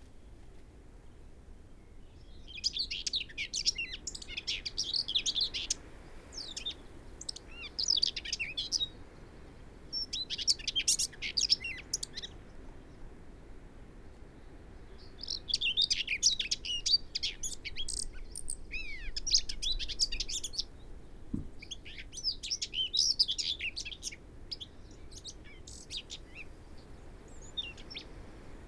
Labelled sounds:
Common Whitethroat (Curruca communis)